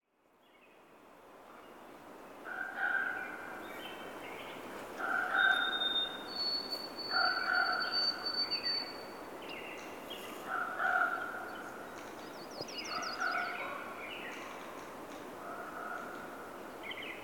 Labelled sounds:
White-throated Sparrow (Zonotrichia albicollis)
- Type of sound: song
- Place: Dromore Trail South Loop, Canada
- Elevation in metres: 20
- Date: 2021-05-07 06:12
- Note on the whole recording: White-throat song